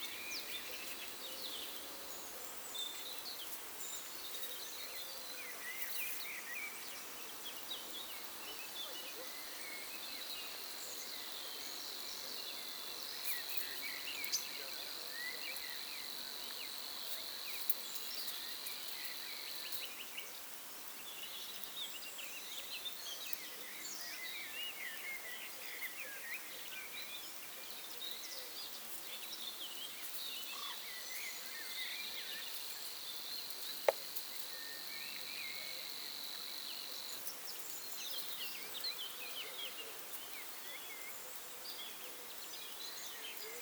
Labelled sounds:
Savi's Warbler (Locustella luscinioides)